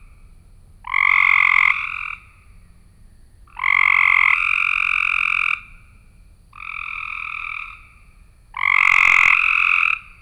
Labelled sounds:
Cope's Gray Treefrog (Dryophytes chrysoscelis)
- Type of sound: advertisement call
- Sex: male
- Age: adult
- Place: Cain Landing, Morgan Co., Alabama, United States
- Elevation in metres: 170
- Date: 2024-04-16 08:00
- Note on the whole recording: A few males gathered at a roadside puddle near low lying hardwood wetlands